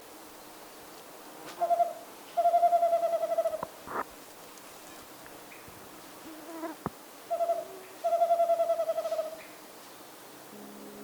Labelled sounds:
Western Screech Owl (Megascops kennicottii)
- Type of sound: song
- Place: Jim Lake, Matanuska-Susitna, Alaska, United States
- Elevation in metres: 20
- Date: 2013-06-07 12:40
- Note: Double-trill secondary song, 10 minutes after response to whistled imitation. Bird perched about 12 meters high in a spruce among birch-aspen but within 25 meters of large cottonwoods. First record for borough. Used Sennheiser ME 67 and Olympus LS11